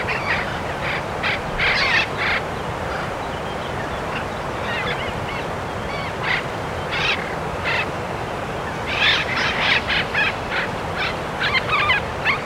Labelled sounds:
Yellow-eared Parrot (Ognorhynchus icterotis)
- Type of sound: call